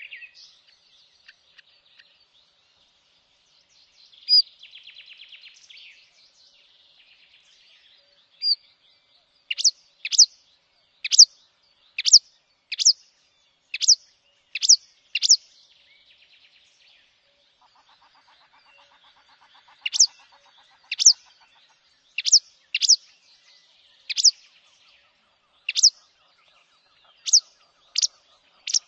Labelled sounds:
Marsh Warbler (Acrocephalus palustris)
- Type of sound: song